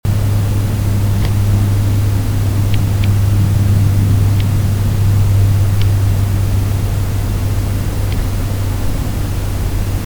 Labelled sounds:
Bluethroat (Luscinia svecica)
- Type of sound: call
- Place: Busör, Halland County, Sweden
- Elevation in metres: 2
- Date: 2018-12-23 15:00